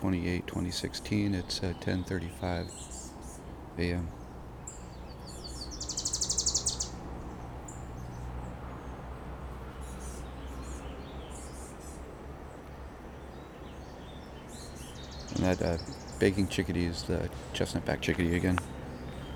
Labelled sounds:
Wilson's Warbler (Cardellina pusilla)
- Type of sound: song